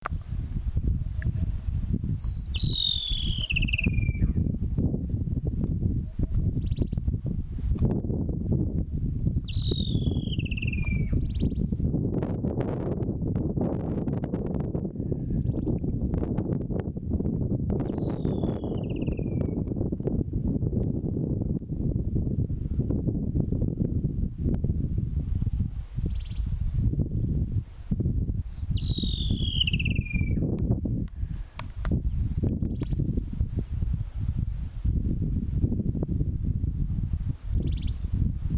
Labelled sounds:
African Rock Pipit (Anthus crenatus)
- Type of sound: song
- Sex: male
- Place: western side, Prynnsberg, Groblershoop, Northern Cape, South Africa
- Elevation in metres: 1000
- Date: 2019-02-18 07:00